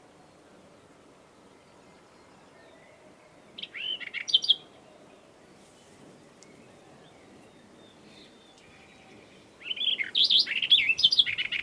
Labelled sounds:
Barred Warbler (Curruca nisoria)
- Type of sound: song